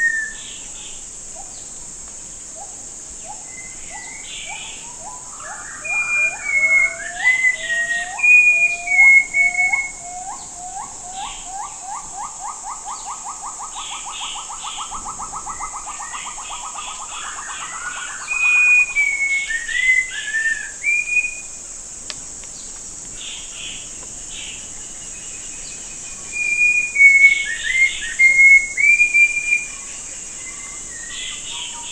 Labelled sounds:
Rufous-crowned Babbler (Malacopteron magnum)
- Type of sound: song